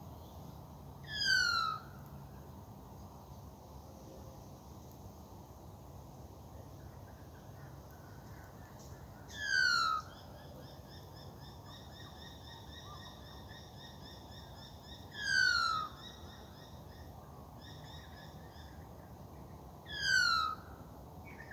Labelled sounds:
Australian Magpie (Gymnorhina tibicen)
- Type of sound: call
- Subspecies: tibicen
- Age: adult
- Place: Aspley, Brisbane City, Queensland, Australia
- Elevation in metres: 30
- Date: 2020-05-01 07:17